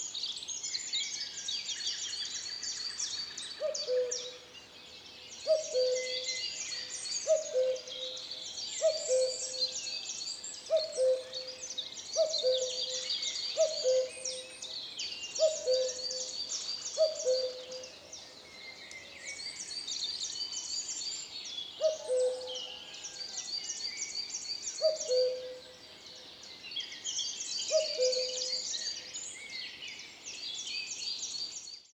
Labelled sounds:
Common Cuckoo (Cuculus canorus)
- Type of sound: song